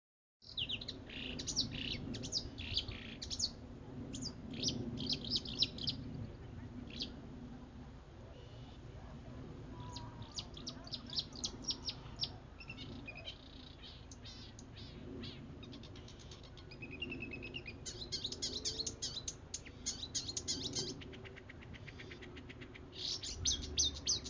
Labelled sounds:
Marsh Warbler (Acrocephalus palustris)
- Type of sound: mimicry/imitation, song
- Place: Malmö, Malmö Municipality, Skåne län, Sweden
- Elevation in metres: 10
- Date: 2020-06-06 21:27
- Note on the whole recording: Bird was in an area of low shrubbery next to a wooded patch of deciduous trees